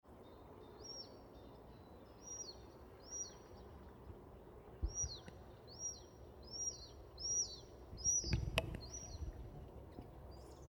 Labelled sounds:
Western Marsh Harrier (Circus aeruginosus)
- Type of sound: call
- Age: juvenile
- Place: Gmina Pszczyna (near Pszczyna), pszczyński, śląskie, Poland
- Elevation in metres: 240
- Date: 2016-07-22 08:00